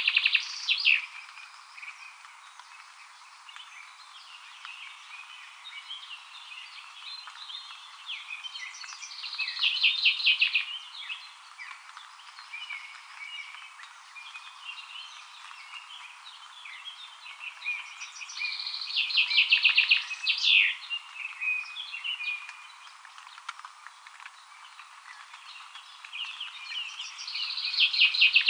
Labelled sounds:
Common Chaffinch (Fringilla coelebs)
- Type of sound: song